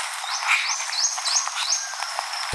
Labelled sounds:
Plain Xenops (Xenops minutus)
- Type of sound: song
- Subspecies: minutus
- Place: RPPN Serra Bonita, Camacan, Bahia., Brazil
- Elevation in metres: 850
- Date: 2015-07-29 11:58
- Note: accompanying mixed flock